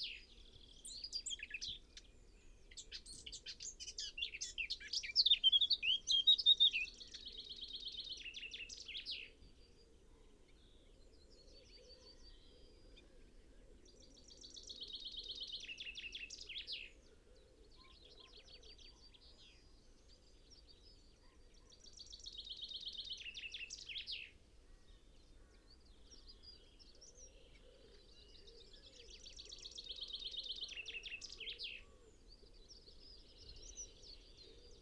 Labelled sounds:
Eurasian Blackcap (Sylvia atricapilla)
- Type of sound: song